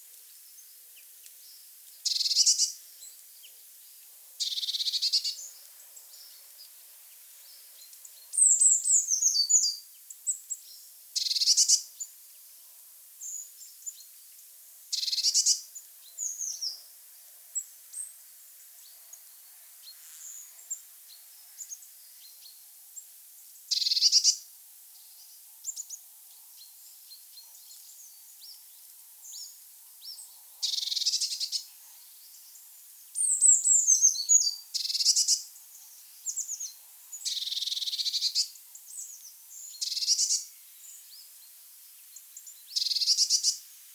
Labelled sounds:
Eurasian Blue Tit (Cyanistes caeruleus)